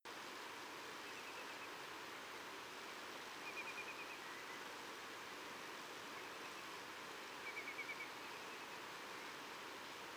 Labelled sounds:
Eurasian Whimbrel (Numenius phaeopus)
- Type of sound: nocturnal flight call
- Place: Théville, Manche, Normandie, France
- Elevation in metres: 70
- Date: 2020-04-24 03:30